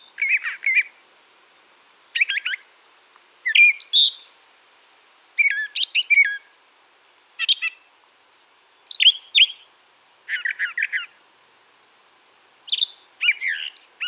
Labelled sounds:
Brown Thrasher (Toxostoma rufum)
- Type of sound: song